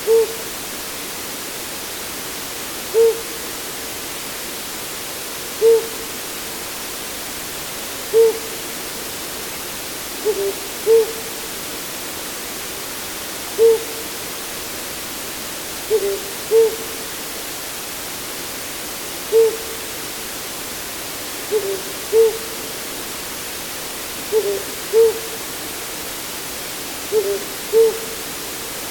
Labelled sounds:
Flammulated Owl (Psiloscops flammeolus)
- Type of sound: song